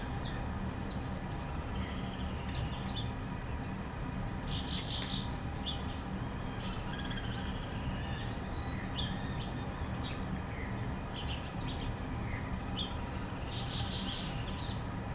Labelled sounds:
Green-headed Tanager (Tangara seledon)
- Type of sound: call
- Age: adult
- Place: São Sebastião, Praia da Juréia São Paulo-SP Brasil, Brazil
- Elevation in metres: 10
- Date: 2022-09-27 7:37
- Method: in the hand